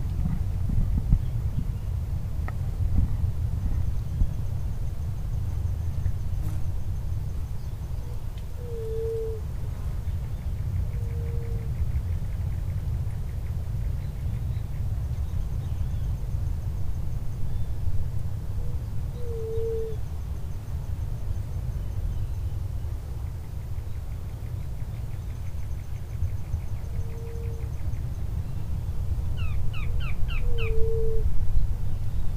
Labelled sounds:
Serra Antwren (Formicivora serrana)